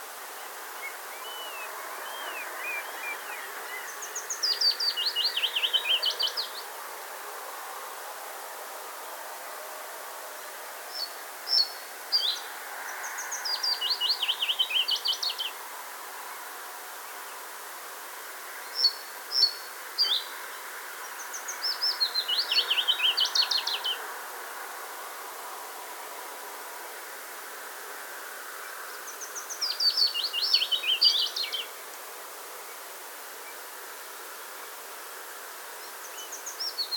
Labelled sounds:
Willow Warbler (Phylloscopus trochilus)
- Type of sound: song
- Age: adult
- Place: Straumsbukta SNI, Norway
- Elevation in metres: 10
- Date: 2020-06-13 05:00
- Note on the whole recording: Overnight recording. Telinga MK2 stereo on tripod, MixPre3 II